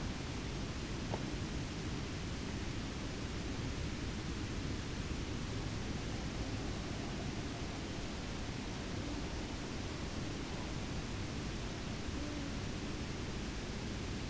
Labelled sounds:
Tawny Owl (Strix aluco)
- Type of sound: song